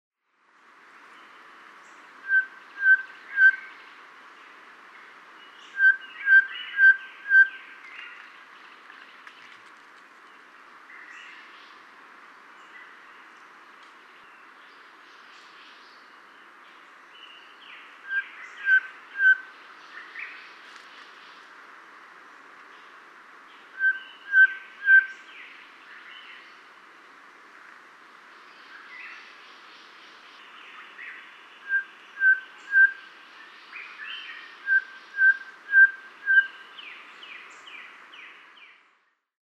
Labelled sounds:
Cape Batis (Batis capensis)
- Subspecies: sola